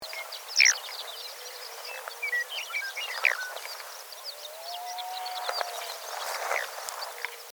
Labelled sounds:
Mountain Plover (Charadrius montanus)
- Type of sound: call
- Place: Pawnee National Grassland, Colorado, United States
- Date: 2008-04-14 07:27